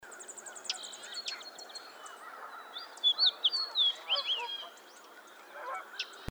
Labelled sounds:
Red Fox Sparrow (Passerella iliaca)
- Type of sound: call, song
- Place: Oxford, Lafayette County, Mississippi, United States
- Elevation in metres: 90
- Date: 2015-11-19 08:00
- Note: Natural vocalization. Singing from within dense ground cover, mostly grasses and partridgepea one to two meters in height. There seems to have been an influx of Fox Sparrows with a weather front that brought ~5" of rain two days ago, with several FOSP singing in close proximity on this morning. Distance from microphone ~5m. State waterfowl refuge along the margins of USACE flood control reservoir. Strip along the lake margins ~1km wide of moist soil grassland with mix of forbs, native warm season grasses (Andropogon, Schyzachyrium, Eragrostis, Aristida, etc.), and some sparse woody vegetation (Cephalanthus, Quercus saplings, etc.) bounded by oak hickory forest and, in places, pine plantation. Three or four shallow waterfowl impoundments partially flooded in the winter. Adobe Audition. Butterworth high-pass filter, cutoff 700 hz, order 3 Fostex FR-2 digital recorder with Sennheiser microphone and Telinga pro 22" parabolic reflector